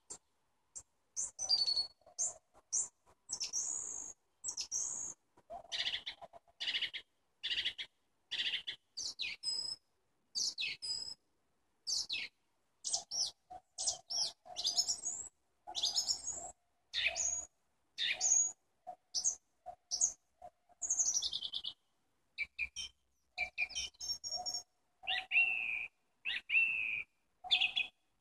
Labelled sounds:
Song Thrush (Turdus philomelos)
- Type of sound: song